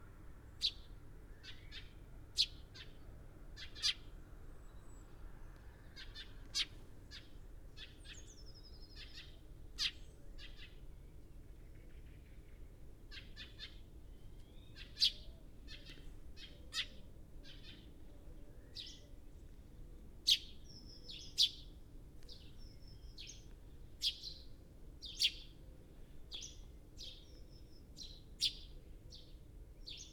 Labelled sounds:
Eurasian Tree Sparrow (Passer montanus)
- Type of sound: call
- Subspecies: montanus
- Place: Ryedale District, North Yorkshire, England, United Kingdom
- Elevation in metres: 80
- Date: 2018-12-30 08:03